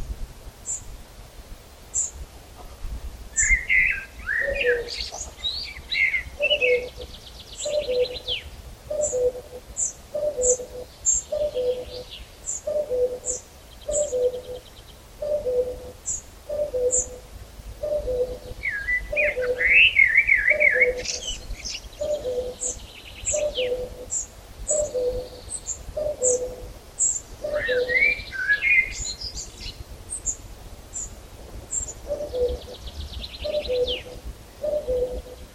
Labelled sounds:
Common Blackbird (Turdus merula)
- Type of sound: song